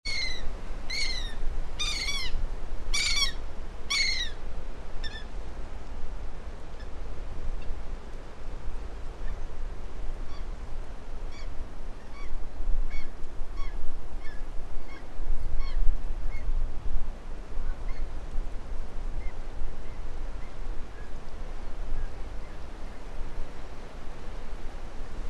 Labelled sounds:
Andean Gull (Chroicocephalus serranus)
- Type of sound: flight call
- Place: Llanganuco lakes, Huascaran National Park, Ancash, Peru
- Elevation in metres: 4800
- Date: 2016-08-11 07:00